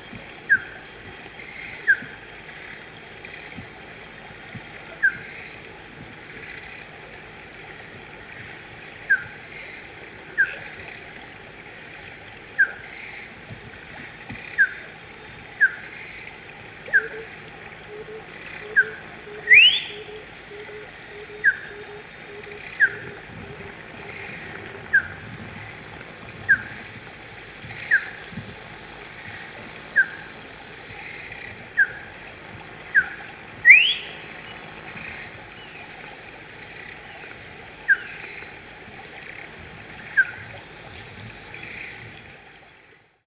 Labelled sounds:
Orange-backed Troupial (Icterus croconotus)
- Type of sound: song
- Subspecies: croconotus
- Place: Napo: Campococha area, Ecuador
- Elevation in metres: 640
- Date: 1995-09-28 10:40